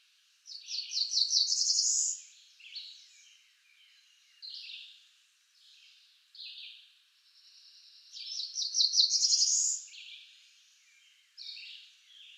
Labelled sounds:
Cerulean Warbler (Setophaga cerulea)
- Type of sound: song